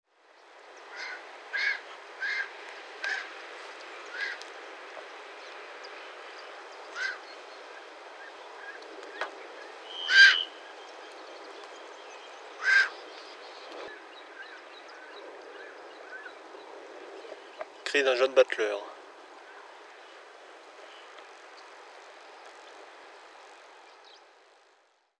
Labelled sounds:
Bateleur (Terathopius ecaudatus)
- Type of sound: begging call
- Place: Ngorongoro, Arusha, Tanzania
- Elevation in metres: 1600
- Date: 1995-02-22 14:00